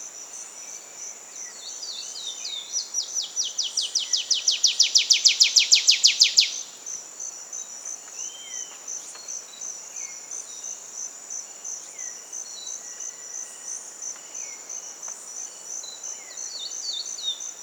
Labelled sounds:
Buff-rumped Warbler (Myiothlypis fulvicauda)
- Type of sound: song